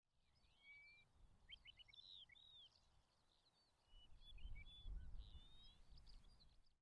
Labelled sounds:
Dupont's Lark (Chersophilus duponti)
- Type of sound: song
- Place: Timoneda d'Alfés, Lleida, Catalonia, Spain
- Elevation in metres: 190
- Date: 2022-04-01 06:00